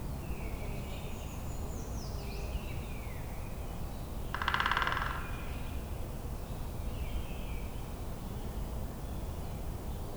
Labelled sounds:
Great Spotted Woodpecker (Dendrocopos major)